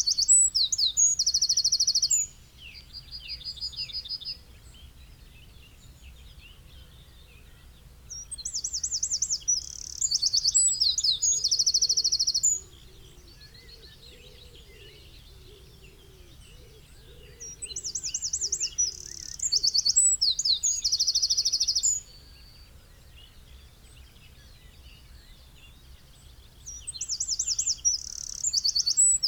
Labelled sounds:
Eurasian Wren (Troglodytes troglodytes)
- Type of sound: song